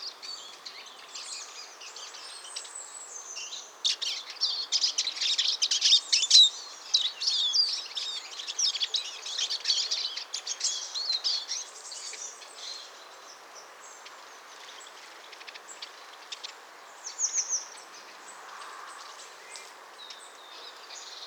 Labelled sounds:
Eurasian Siskin (Spinus spinus)